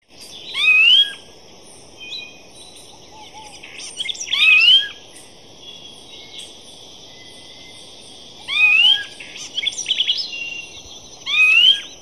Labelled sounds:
Ecuadorian Thrush (Turdus maculirostris)
- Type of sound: call
- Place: Un Poco del Choco, Pichincha, Ecuador
- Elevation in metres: 1700
- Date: 2013-03-19 10:00